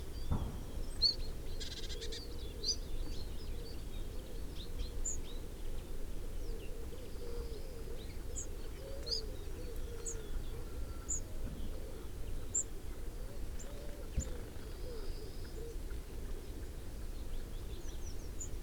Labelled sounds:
Willow Warbler (Phylloscopus trochilus)
- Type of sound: call
- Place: Ryedale District (near East Lutton), North Yorkshire, England, United Kingdom
- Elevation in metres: 90
- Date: 2011-07-16 06:41
- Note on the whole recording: Willow warbler call ... not filtered ... parabolic